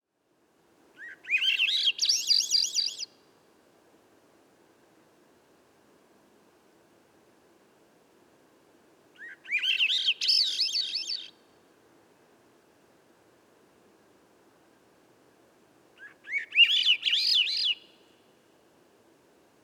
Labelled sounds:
Swainson's Thrush (Catharus ustulatus)
- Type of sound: song
- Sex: male
- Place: Forks, Jefferson County, Washington, United States
- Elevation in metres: 98
- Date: 2021-06-03 20:43
- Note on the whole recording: An excerpt from a 15 minute performance I was lucky enough to witness. This beautiful bird perched approximately 9m away and about 3m upon a Red Alder, at the edge of a cut clearing surrounded by young Western Hemlock and Redcedar. It was dusk and most other nearby birds were silent. I'd like to think they were enraptured but the thrush. The wind was a light 2 knots (3mph/ 4kph) and the temperature was around 60ºF and falling. This excerpt is directly from the SD card, unaltered except to fade-in and fade-out. I tried to stay quiet, but I do have a tendency to unconsciously wiggle from time to time, so there may be a slight shuffle or two. A few flies pass by. Honestly, I'm feeling pretty lucky right about now. (technical for those interested: recorder: Sound Devices MixPre6 microphone: MicBooster Pluggy, mounted in a Wildtronics Universal Parabolic dish) original wav recording at 24bits, 192k, feel free to reach out if you'd like to hear/ license the original or full recording or more recordings from the same location)